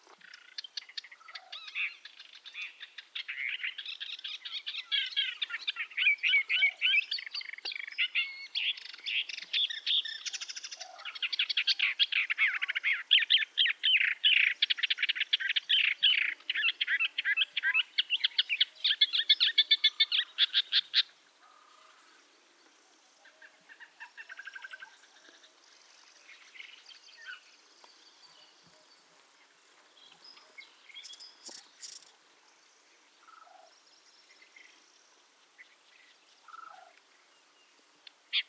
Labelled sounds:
Thick-billed Warbler (Arundinax aedon)
- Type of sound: song
- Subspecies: rufescens
- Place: Muraviovka Park, Russian Federation
- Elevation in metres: 120
- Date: 2007-07-12 07:30